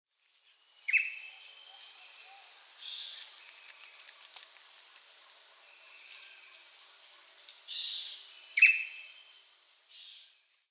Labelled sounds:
Black-faced Antthrush (Formicarius analis)
- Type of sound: call
- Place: Carara NP, Puntarenas, Costa Rica
- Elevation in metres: -30
- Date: 2014-04-26 7:30
- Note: Audio edited, added filter, and adjusted mid and high to rid of non wanted noise. 3 Birds foraging with more antbirds. No play back used